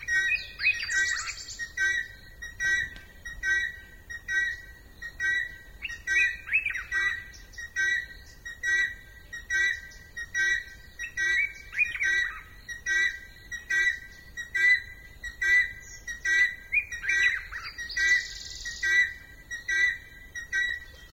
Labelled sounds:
Helmeted Guineafowl (Numida meleagris)
- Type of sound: call